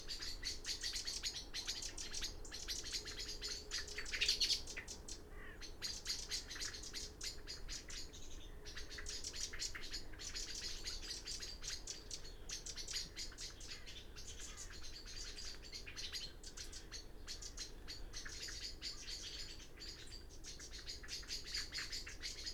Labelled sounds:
Common Blackbird (Turdus merula)
- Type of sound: alarm call, call, flight call
- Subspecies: merula
- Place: Ryedale District (near West Lutton), North Yorkshire, England, United Kingdom
- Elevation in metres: 100
- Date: 2020-10-12 07:11